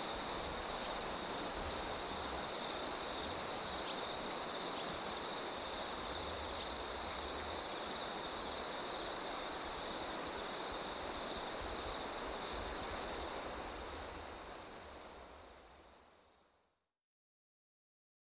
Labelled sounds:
Vaux's Swift (Chaetura vauxi)
- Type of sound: call